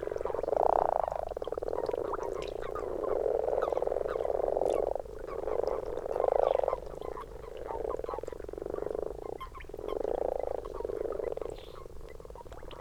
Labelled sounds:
Common Frog (Rana temporaria)
- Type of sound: advertisement call